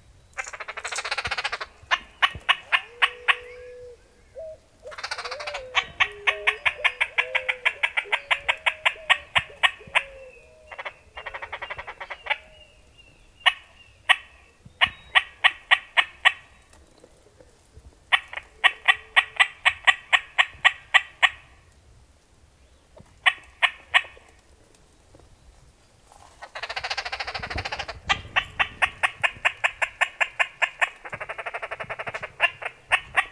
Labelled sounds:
Henna-capped Foliage-gleaner (Clibanornis rectirostris)